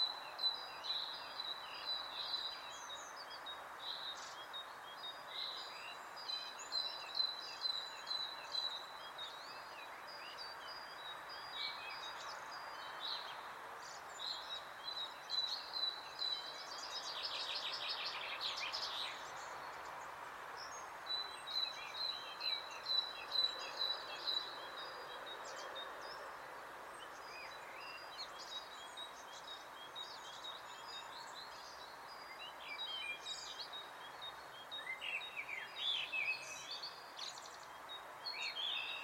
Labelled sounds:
Great Tit (Parus major)